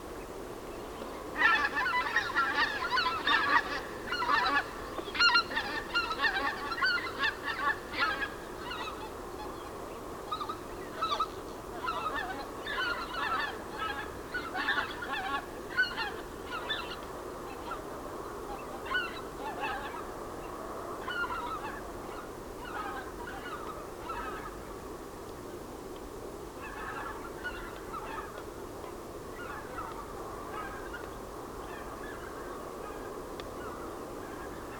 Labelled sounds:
Greater White-fronted Goose (Anser albifrons)
- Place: Tjele, Viborg Municipality, Central Denmark Region, Denmark
- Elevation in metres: 10
- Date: 2022-02-21 18:30